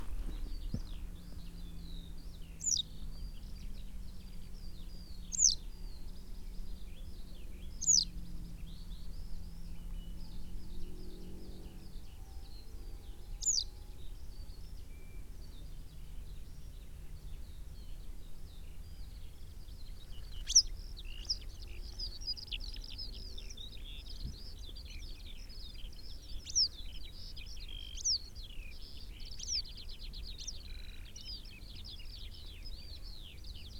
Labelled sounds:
Western Yellow Wagtail (Motacilla flava)
- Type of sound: call
- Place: Ryedale (near West Lutton), North Yorkshire, England, United Kingdom
- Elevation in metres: 100
- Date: 2011-04-25 08:33
- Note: Yellow wagtail call ... not filtered ... parabolic